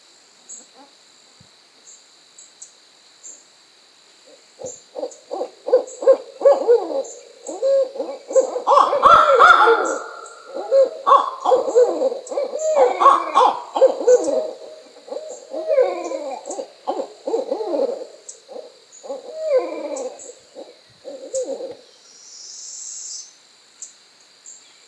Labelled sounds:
Barred Owl (Strix varia)